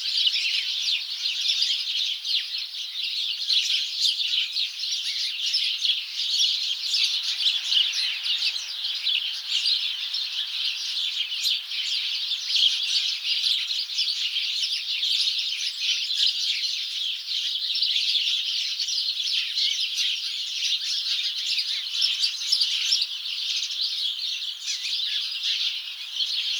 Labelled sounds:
House Sparrow (Passer domesticus)